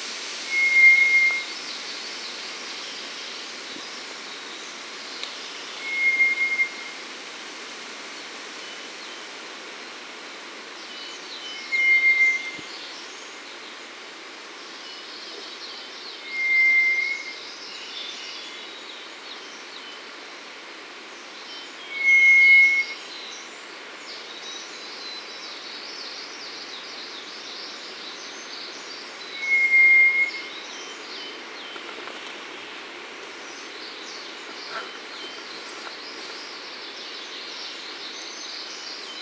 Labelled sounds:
White's Thrush (Zoothera aurea)
- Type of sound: song